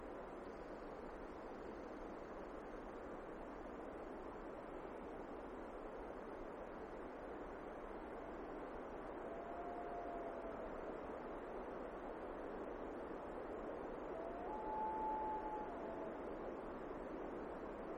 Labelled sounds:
Common Loon (Gavia immer)
- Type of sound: call
- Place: Walker Lake North, Alaska, United States
- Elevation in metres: 214
- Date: 2014-08-02